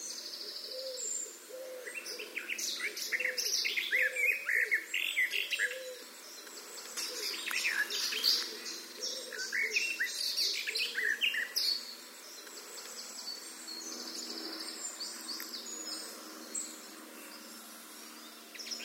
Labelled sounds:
Garden Warbler (Sylvia borin)
- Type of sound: song